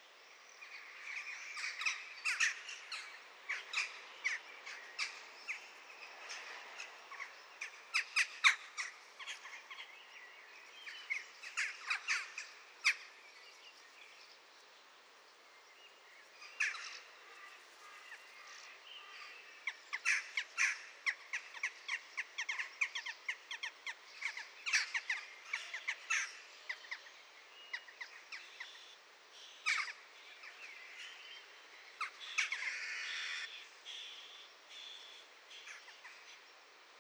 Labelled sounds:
Western Jackdaw (Coloeus monedula)
- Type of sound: call